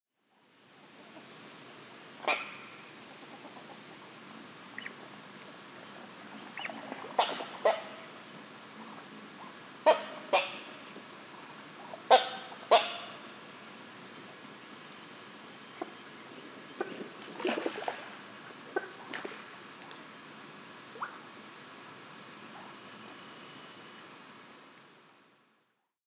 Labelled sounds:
Black-tailed Nativehen (Tribonyx ventralis)
- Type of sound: call
- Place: Mount Wood Homestead area, Sturt NP, New South Wales, Australia
- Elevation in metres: 130
- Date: 2020-08-28 02:30